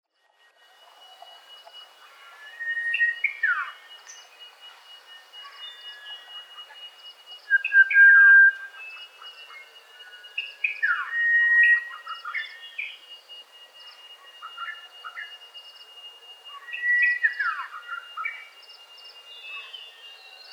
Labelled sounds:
Brown Illadopsis (Illadopsis fulvescens)
- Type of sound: call, song
- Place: Budongo Forest, Uganda
- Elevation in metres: 1100
- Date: 2015-03-13 07:14